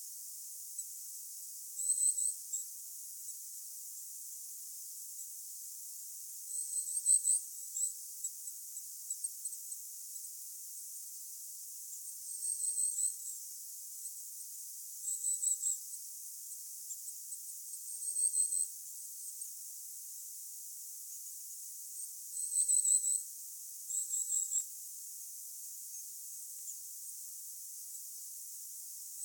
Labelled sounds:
Goldcrest (Regulus regulus)
- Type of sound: call